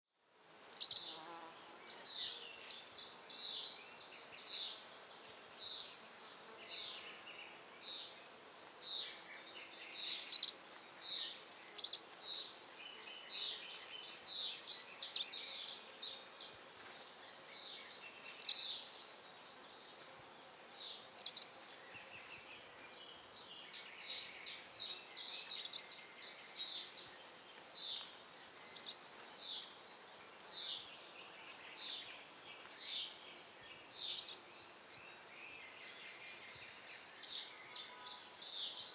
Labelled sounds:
Green Warbler (Phylloscopus nitidus)
- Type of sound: call
- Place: Darkesh, Maneh Va Samalqan, North Khorasan Province, Iran
- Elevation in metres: 1400
- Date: 2022-04-30 10:00